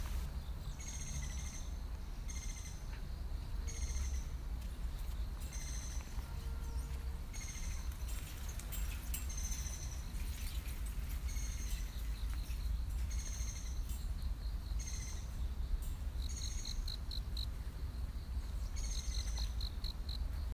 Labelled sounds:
Rufous-bellied Woodpecker (Dendrocopos hyperythrus)
- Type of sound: call
- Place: Beijing, Peking University Campus, China
- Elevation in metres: 50
- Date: 2016-09-20 8:58